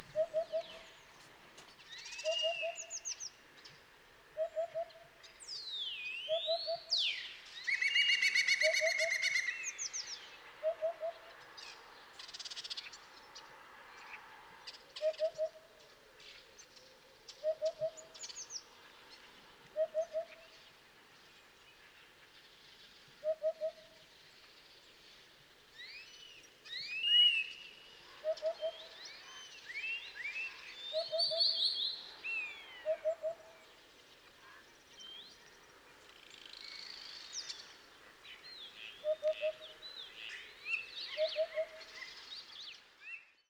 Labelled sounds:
Eurasian Hoopoe (Upupa epops)
- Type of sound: song
- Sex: male
- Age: adult
- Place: Vega de Toledo (near San Martín de Montalbán), Toledo, Castile-La Mancha, Spain
- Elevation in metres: 550
- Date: 2022-03-22 09:30
- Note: Bird perched on old Populus alba. Habitat: riverside, riparian forest. Windy and rainy day